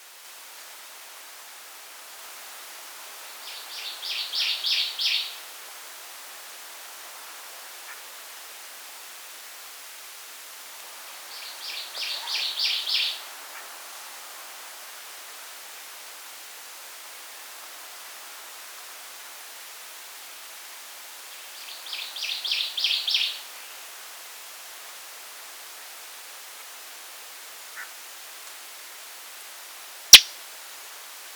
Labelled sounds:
Evergreen Forest Warbler (Bradypterus lopezi)